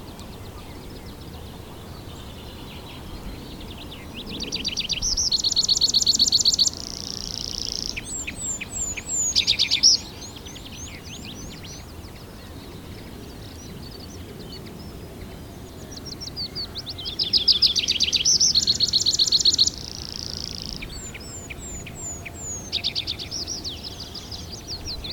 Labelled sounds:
Tree Pipit (Anthus trivialis)
- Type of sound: song